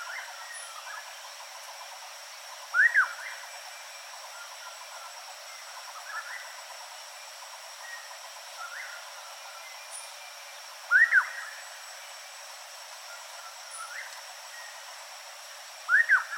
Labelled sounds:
Grey-sided Scimitar Babbler (Erythrogenys swinhoei)
- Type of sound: song